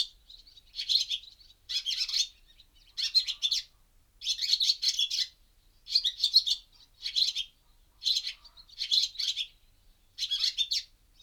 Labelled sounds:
Barn Swallow (Hirundo rustica)
- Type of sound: song